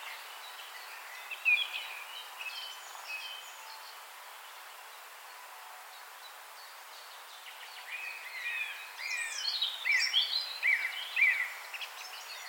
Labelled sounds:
Song Thrush (Turdus philomelos)
- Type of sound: song